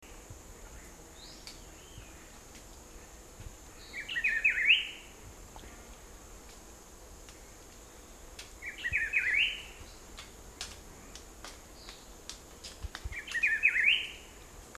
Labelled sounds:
Rufous-browed Peppershrike (Cyclarhis gujanensis)
- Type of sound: Call
- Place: Brazil Goiatins, Tocantins, Brazil
- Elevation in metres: 190
- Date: 2008-06-21 09:15